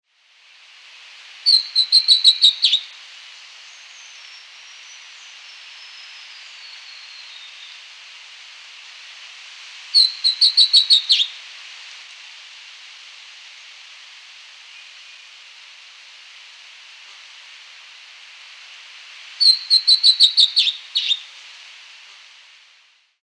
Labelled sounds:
Bertoni's Antbird (Drymophila rubricollis)
- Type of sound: song
- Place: PP Cruce Caballero, Misiones, Argentina